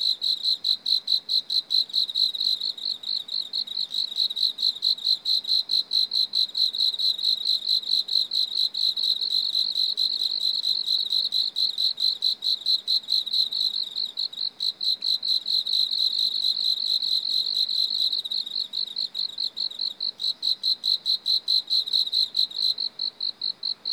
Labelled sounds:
Japanese burrowing cricket (Velarifictorus micado)
- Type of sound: calling song